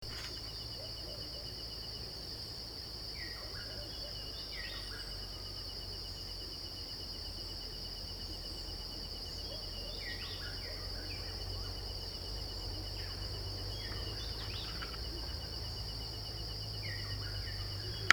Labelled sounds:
Rosy Thrush-tanager (Rhodinocichla rosea)
- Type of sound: song
- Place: Guayabal de Síquima, Cundinamarca, Colombia
- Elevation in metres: 1600
- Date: 2014-01-30 09:30